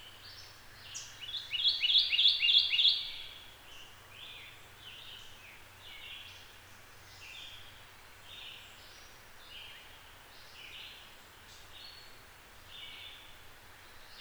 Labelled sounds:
Kentucky Warbler (Geothlypis formosa)
- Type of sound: song